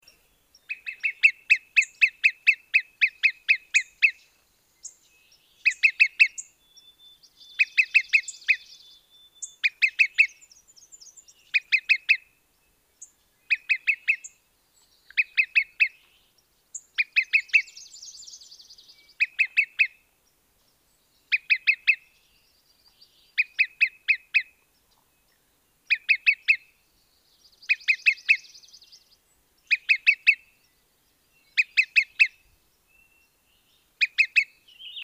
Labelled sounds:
Olive-sided Flycatcher (Contopus cooperi)
- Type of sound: call
- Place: Church Pond Bog, Carroll Co., New Hampshire, United States
- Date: 2010-05-23 07:20